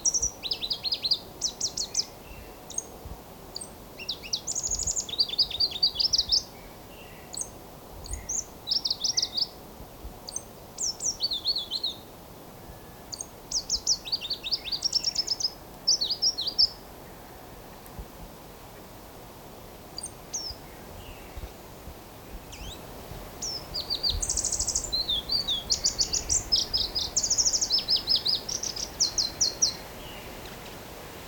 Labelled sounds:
Pallas's Leaf Warbler (Phylloscopus proregulus)
- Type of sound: song